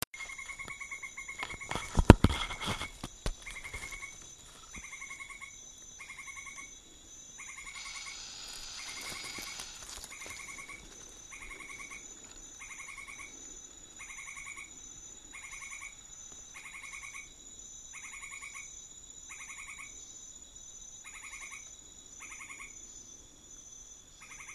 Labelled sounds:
White-crowned Tapaculo (Scytalopus atratus)
- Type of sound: song
- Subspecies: confusus
- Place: Santa Cecilia, Serrania de San Lucas, Colombia
- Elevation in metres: 1550
- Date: 2010-01-09 14:00